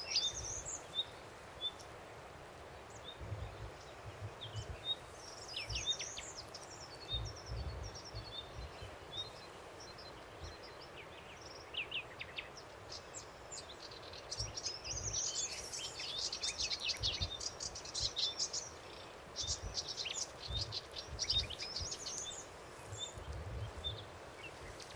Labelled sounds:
Sedge Warbler (Acrocephalus schoenobaenus)
- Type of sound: song